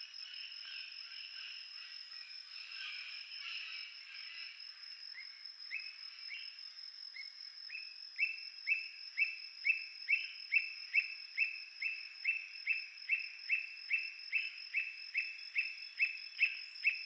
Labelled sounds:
Squirrel Cuckoo (Piaya cayana)
- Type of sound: song